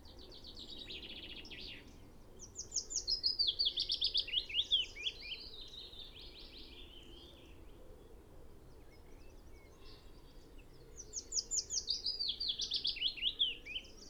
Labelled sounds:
Willow Warbler (Phylloscopus trochilus)
- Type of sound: song
- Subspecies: trochilus
- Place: Ryedale District (near East Lutton), North Yorkshire, England, United Kingdom
- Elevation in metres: 100
- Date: 2022-04-18 06:53